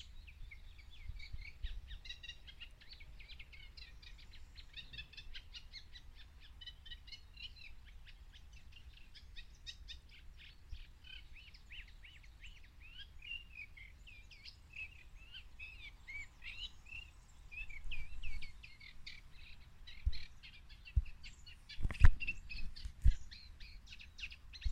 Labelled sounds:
Eurasian Reed Warbler (Acrocephalus scirpaceus)
- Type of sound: subsong